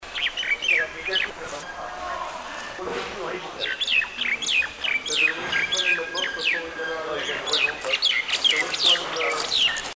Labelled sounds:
Common Myna (Acridotheres tristis)
- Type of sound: song
- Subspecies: tristis
- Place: Nameri Eco Camp, Potasali, Assam, India
- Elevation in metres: 100
- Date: 2012-11-27 16:00